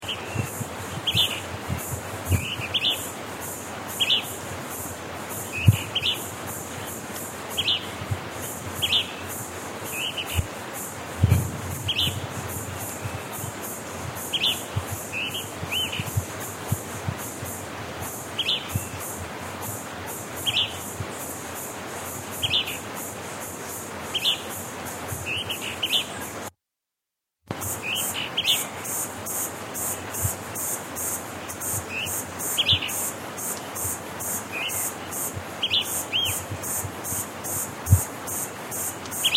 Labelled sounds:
Chilean Elaenia (Elaenia chilensis)
- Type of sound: song
- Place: Southwestern slope of Cerro Campamentito, Chuquisaca 2700 -, Bolivia
- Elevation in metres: 2900
- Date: 1992-03-24